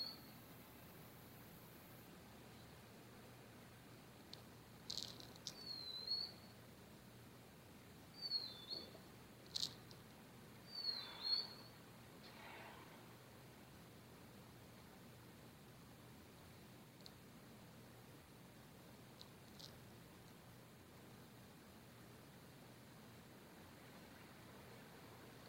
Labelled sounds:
Band-winged Nightjar (Systellura longirostris)
- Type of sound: song